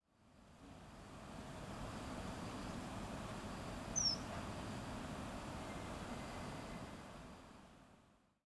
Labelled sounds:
Common Kingfisher (Alcedo atthis)
- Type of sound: call, nocturnal flight call
- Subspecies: bengalensis
- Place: Tianlin Community, Shanghai, China
- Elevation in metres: 10
- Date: 2022-10-04 02:14